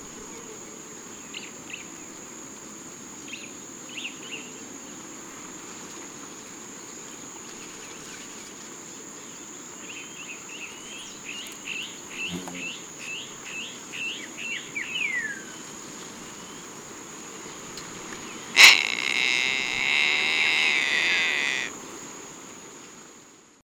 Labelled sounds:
Black-collared Hawk (Busarellus nigricollis)
- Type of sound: call